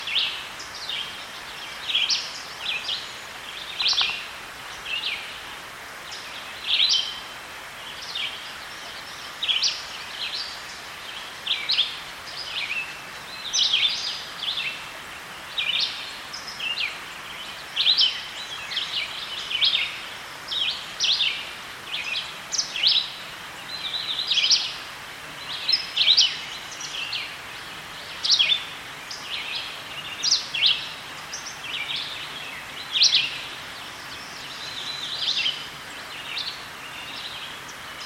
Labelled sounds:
Red-eyed Vireo (Vireo olivaceus)
- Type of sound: song
- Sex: male
- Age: adult
- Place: Slade, Powell County, Kentucky, United States
- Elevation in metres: 240
- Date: 2023-05-10 07:26
- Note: One of several birds singing in heavily wooded area, this one near edge where access road breaks up the woodland